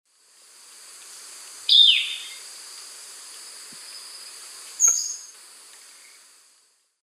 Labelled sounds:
Golden-headed Manakin (Ceratopipra erythrocephala)
- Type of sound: call
- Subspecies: berlepschi
- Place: Orellana: Right (s) bank Río Napo opposite 'La Selva Lodge' and 'Sacha Lodge', Ecuador
- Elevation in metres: 235